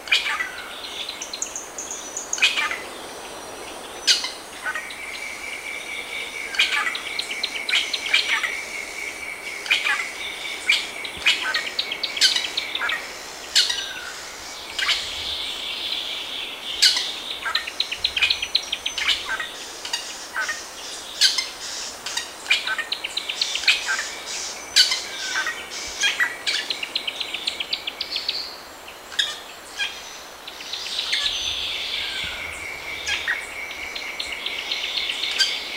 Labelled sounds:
Crested Drongo (Dicrurus forficatus)
- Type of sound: call